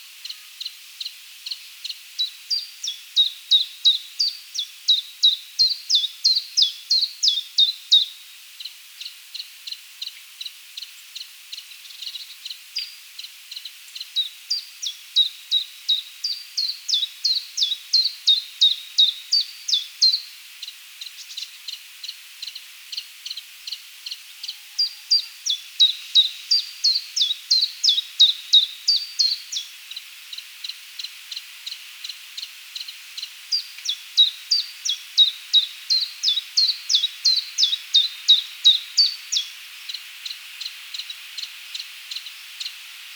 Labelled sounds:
Common Chiffchaff (Phylloscopus collybita)
- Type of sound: song